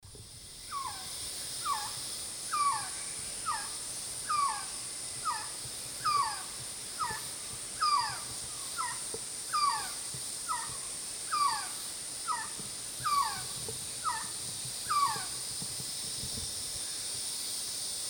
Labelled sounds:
Resplendent Quetzal (Pharomachrus mocinno)
- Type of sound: call
- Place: Selva Negra, Nicaragua
- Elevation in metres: 1400
- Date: 2011-03-29